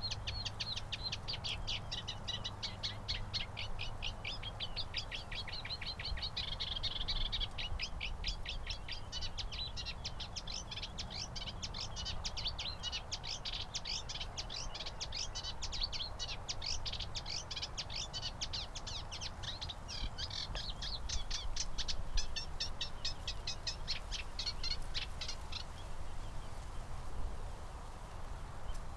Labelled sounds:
Eurasian Reed Warbler (Acrocephalus scirpaceus)